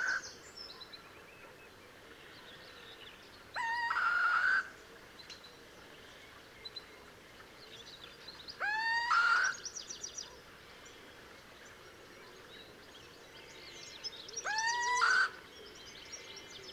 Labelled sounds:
Little Owl (Athene noctua)